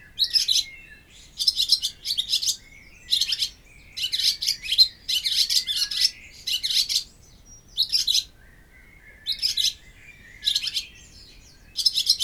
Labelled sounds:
Barn Swallow (Hirundo rustica)
- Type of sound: song